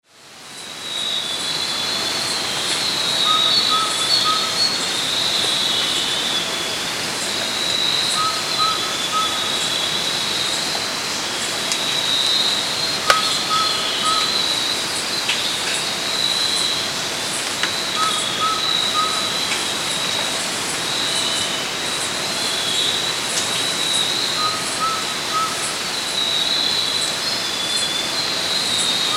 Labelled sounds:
Subtropical Pygmy Owl (Glaucidium parkeri)
- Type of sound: song
- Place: Morona-Santiago: w-slope Cord. de Cutucú, Ecuador
- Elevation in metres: 1400
- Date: 2002-08-16 5:39